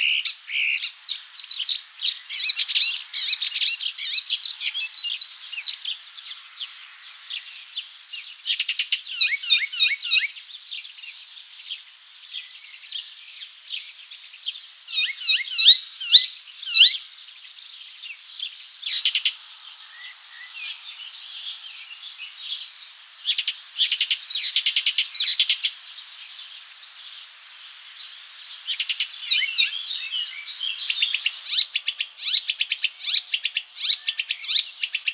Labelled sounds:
Icterine Warbler (Hippolais icterina)